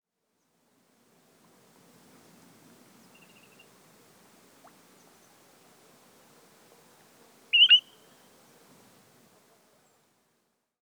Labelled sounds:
Terek Sandpiper (Xenus cinereus)
- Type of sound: call, flight call
- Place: Jiuduansha Wetland National Nature Reserve, Shanghai, China
- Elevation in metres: 0
- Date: 2023-09-08 10:19